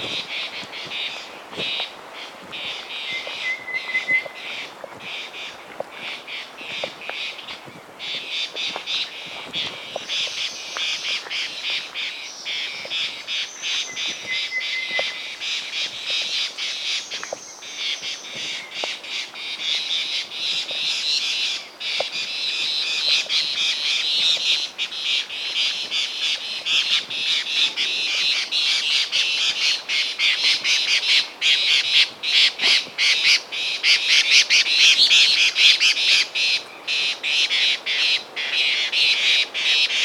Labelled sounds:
Steere's Liocichla (Liocichla steerii)
- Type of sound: call